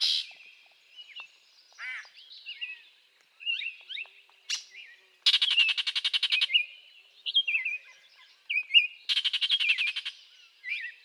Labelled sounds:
Yellow-breasted Chat (Icteria virens)
- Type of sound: dawn song